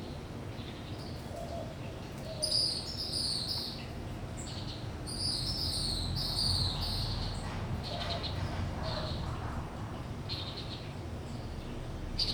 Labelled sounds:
Antillean Nighthawk (Chordeiles gundlachii)
- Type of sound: call